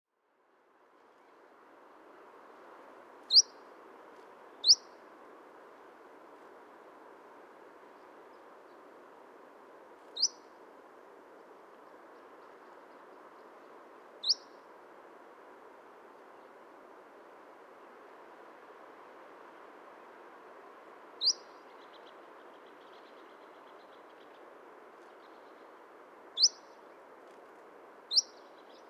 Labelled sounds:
Canary Islands Chiffchaff (Phylloscopus canariensis)
- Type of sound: call, song
- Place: Los Lajas, Tenerife, Canarias, Spain
- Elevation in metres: 2000
- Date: 2016-12-28 08:25